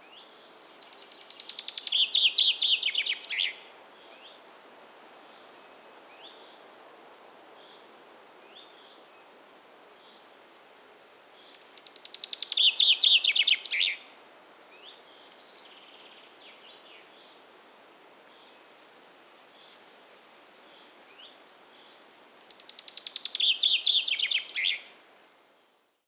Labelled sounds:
Common Chaffinch (Fringilla coelebs)
- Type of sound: song